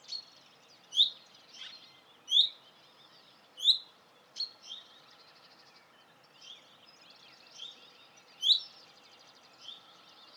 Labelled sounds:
Common Chaffinch (Fringilla coelebs)
- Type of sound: call